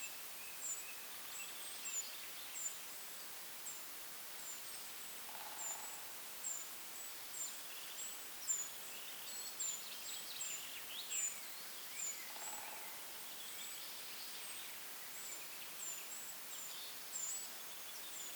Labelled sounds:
Eurasian Treecreeper (Certhia familiaris)